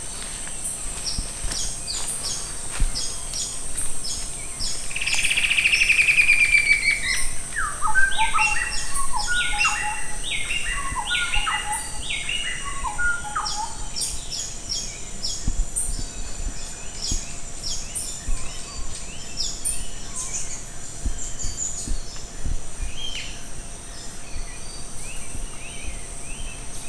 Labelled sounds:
Plain-brown Woodcreeper (Dendrocincla fuliginosa)
- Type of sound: subsong, ?
- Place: RNA El Paujil, Serrania de las Quinchas, Santander, Colombia., Colombia
- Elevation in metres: 190
- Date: 2021-08-04 17:00